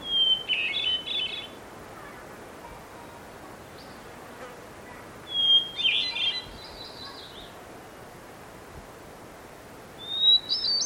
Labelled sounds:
Hermit Thrush (Catharus guttatus)
- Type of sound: song